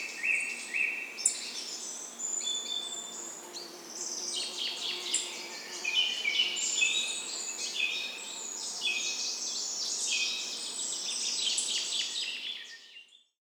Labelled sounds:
Song Thrush (Turdus philomelos)
- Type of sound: call